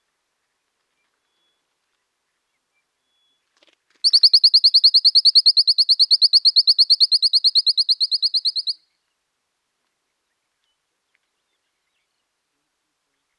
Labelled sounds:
Pleske's Ground Jay (Podoces pleskei)